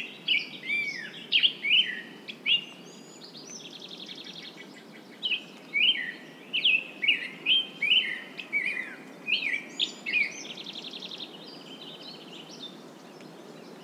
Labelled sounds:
Black-headed Grosbeak (Pheucticus melanocephalus)
- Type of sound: song